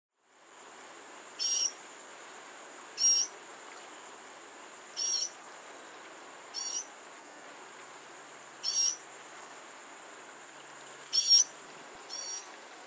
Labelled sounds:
Northern Mockingbird (Mimus polyglottos)
- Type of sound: call
- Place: Black Point Wildlife Drive, Merritt Island NWR, Florida, United States
- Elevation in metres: 0
- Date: 2013-07-07 13:53